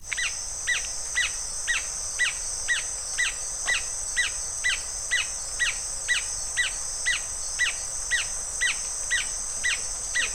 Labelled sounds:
Paradise Jacamar (Galbula dea)